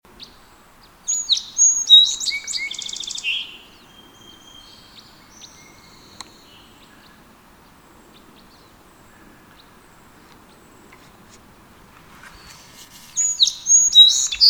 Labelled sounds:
Song Sparrow (Melospiza melodia)
- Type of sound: song
- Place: Royal Roads University, Colwood, Vancouver Island, BC, Canada
- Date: 2012-07-18 08:00
- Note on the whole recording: good quality SOSP song Recorded on a Marantz PMD661 recorder using a Sennheiser ME66 microphone